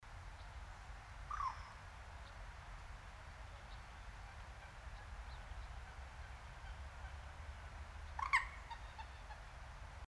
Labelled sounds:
Common Moorhen (Gallinula chloropus)
- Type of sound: call
- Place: Córdoba, Córdoba, Andalucía, Spain
- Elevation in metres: 90
- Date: 2018-01-01